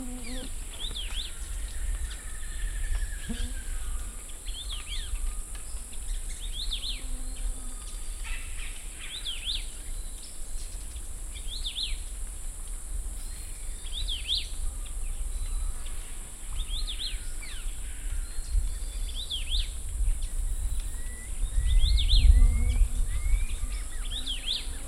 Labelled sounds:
Dusky-capped Greenlet (Pachysylvia hypoxantha)
- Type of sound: song
- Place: Area Protegida y Reserva Natural Aquicuana, Bolivia
- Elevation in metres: 140
- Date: 2021-08-18 13:57